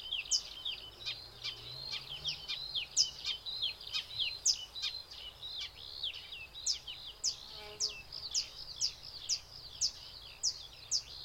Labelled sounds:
Marsh Warbler (Acrocephalus palustris)
- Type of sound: song